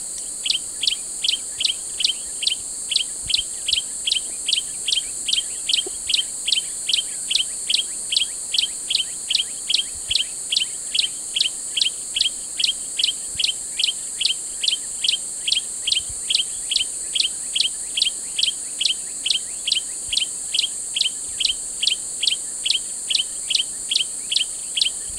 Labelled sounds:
Senegal Eremomela (Eremomela pusilla)